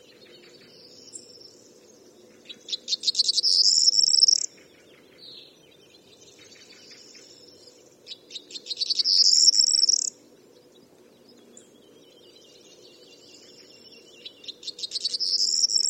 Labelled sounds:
Corn Bunting (Emberiza calandra)
- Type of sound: song